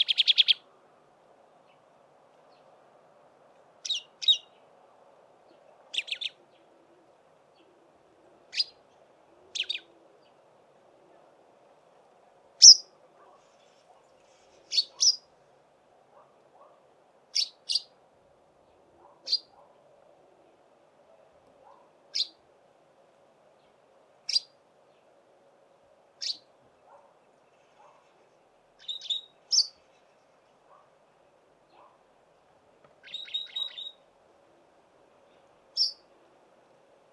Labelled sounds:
Cape Wagtail (Motacilla capensis)
- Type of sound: song